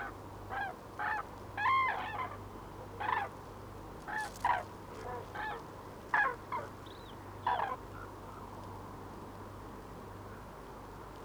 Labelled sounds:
Common Crane (Grus grus)